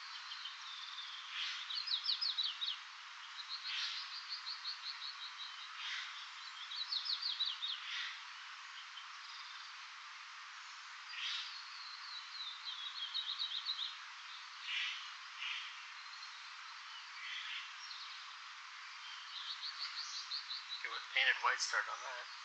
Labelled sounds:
Painted Whitestart (Myioborus pictus)
- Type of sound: song